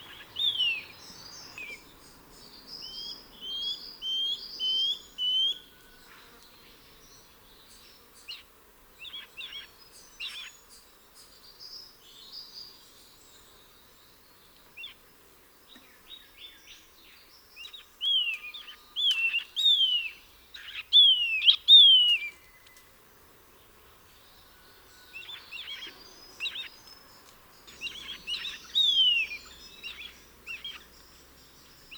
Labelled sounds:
Shining Bronze Cuckoo (Chrysococcyx lucidus)
- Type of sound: song